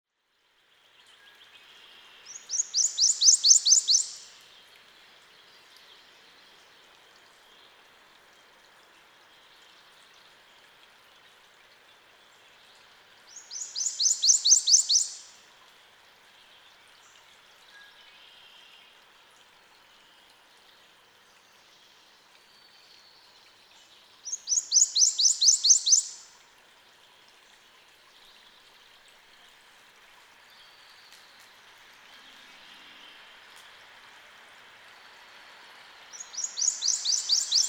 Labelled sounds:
Prothonotary Warbler (Protonotaria citrea)
- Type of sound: call, song
- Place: Les Arends Forest Preserve, Kane County, Illinois, United States
- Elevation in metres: 200
- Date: 2020-05-28 06:52